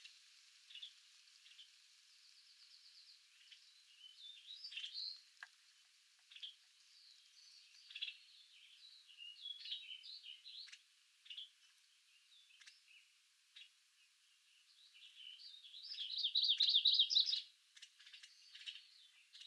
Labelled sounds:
Audubon's Warbler (Setophaga auduboni)
- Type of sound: song